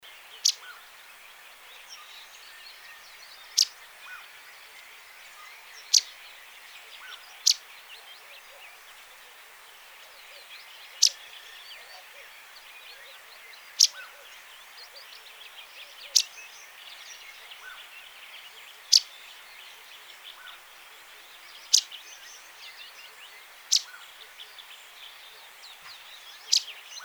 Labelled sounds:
African Pipit (Anthus cinnamomeus)
- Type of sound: call
- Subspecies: lacuum
- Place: Kirinyaga County, Kenya
- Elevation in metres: 2100
- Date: 2018-11-14 06:33